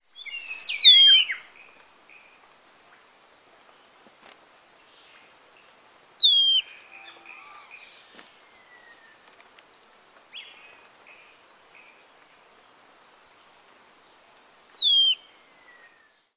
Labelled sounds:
Golden-faced Tyrannulet (Zimmerius chrysops)
- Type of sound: call
- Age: adult
- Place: Memorias del Bosque, Alejandría, Antioquia, Colombia
- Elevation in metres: 1700
- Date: 2020-04-03 08:40
- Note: Typical call (not 'bouncing ball' call)